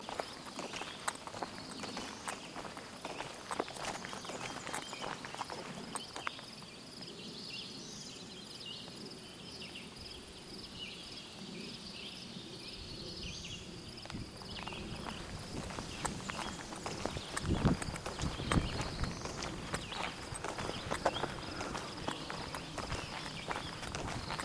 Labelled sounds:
Cerulean Warbler (Setophaga cerulea)
- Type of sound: song
- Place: Trent Lakes (near Harcourt), Peterborough County, Ontario, Canada
- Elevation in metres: 240
- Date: 2015-05-27 06:30
- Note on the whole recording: This poor recording has been added because it is north end of range and rare in ebird. Singing in background. Singing from edge of mature deciduous forest dominated by oak and maple